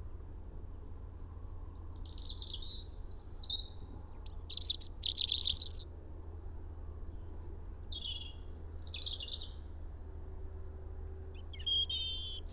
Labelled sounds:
European Robin (Erithacus rubecula)
- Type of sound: song